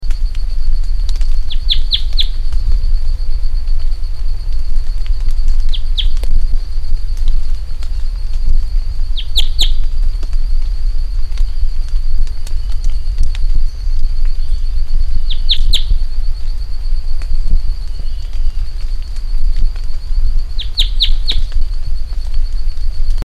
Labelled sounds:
Rufous-breasted Antpitta (Grallaricula leymebambae)
- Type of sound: call
- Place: Reserva Geobotánico Pululahua, Pichincha, Ecuador
- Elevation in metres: 1850
- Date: 2008-05-14 8:10
- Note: After playback of XC3905